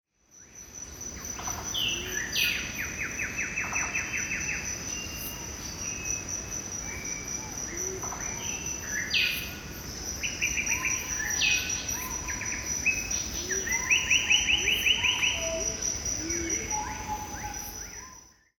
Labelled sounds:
Golden Monarch (Carterornis chrysomela)
- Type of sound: song
- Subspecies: melanonotus
- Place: Kota Waisai, Kabupaten Raja Ampat, Papua Barat, Indonesia
- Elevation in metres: 30
- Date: 2019-08-27 07:00